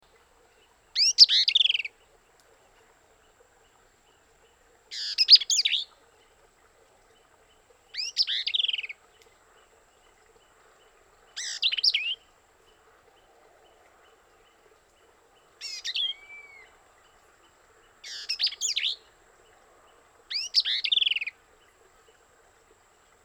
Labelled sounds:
Dwarf Vireo (Vireo nelsoni)
- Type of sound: song
- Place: Hwy 175 Oaxaca to Tuxtepec route, Oaxaca, Mexico
- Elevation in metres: 1700
- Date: 2013-04-03 18:20
- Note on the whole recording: response to playback of XC129119; while responding the bird would move in close at was more likely to sing from a single perch